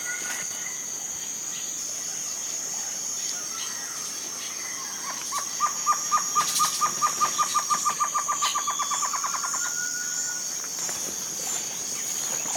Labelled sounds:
Great Antshrike (Taraba major)
- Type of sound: song